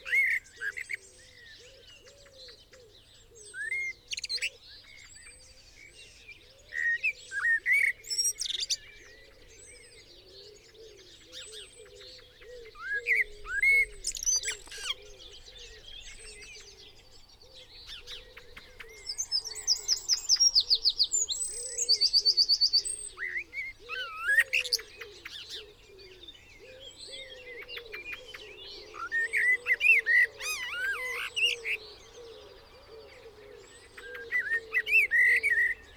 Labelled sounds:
Common Blackbird (Turdus merula)